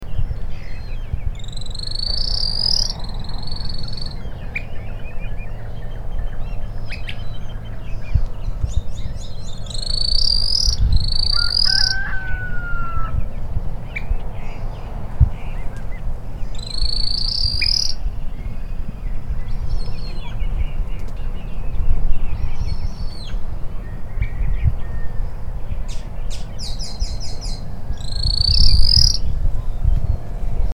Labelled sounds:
Slender-billed Inezia (Inezia tenuirostris)
- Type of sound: song?
- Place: Los Flamencos, Guajira, Colombia
- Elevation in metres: 0
- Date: 2008-02-03 06:30
- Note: Nice bird, character sound of the area in early morning